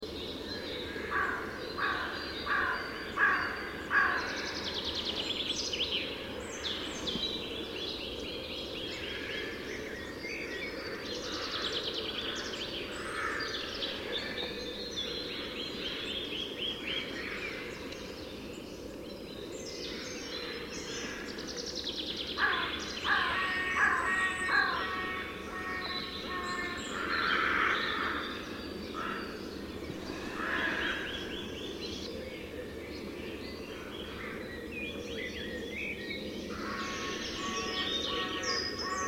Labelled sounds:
Carrion Crow (Corvus corone)
- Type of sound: call, song
- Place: Pizay, Ain, Auvergne-Rhône-Alpes, France
- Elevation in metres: 280
- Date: 2018-04-08 08:00